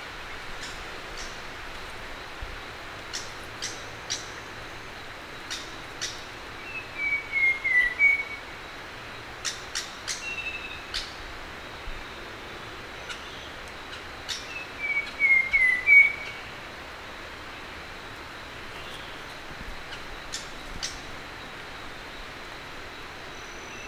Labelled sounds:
Red-crowned Ant Tanager (Habia rubica)